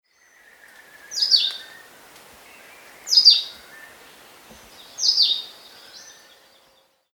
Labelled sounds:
Lesser Greenlet (Pachysylvia decurtata)
- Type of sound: call
- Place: Bosque de Cinquera, El Salvador
- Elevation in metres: 400
- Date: 2017-05-13 09:00
- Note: The recording was amplified and cleaned slightly